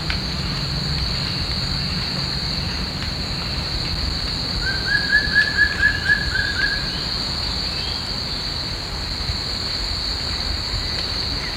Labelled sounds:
Wing-barred Piprites (Piprites chloris)